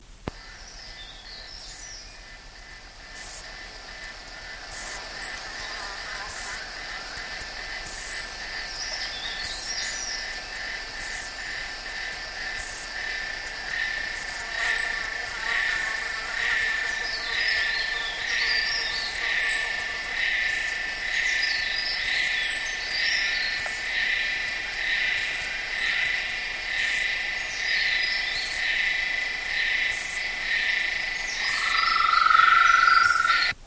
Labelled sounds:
Bornean Stubtail (Urosphena whiteheadi)
- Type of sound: song
- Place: Sabah; Mt. Kinabalu National Park, Malaysia
- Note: Previously published on AVoCet as AV5711. Certainty: 100%. ID determined by: not specifically indicated; recordist normally sees birds recorded and indicates if any question. GPS: estimate from Google Earth. Recorded July 1989 narration sounds fast